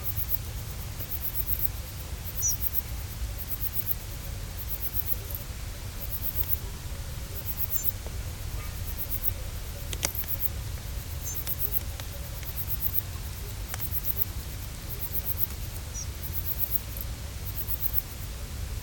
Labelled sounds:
Spotted Flycatcher (Muscicapa striata)
- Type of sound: nocturnal flight call
- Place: Sare, Pyrénées-Atlantiques, Nouvelle-Aquitaine, France
- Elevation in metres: 440
- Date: 2021-08-22 02:36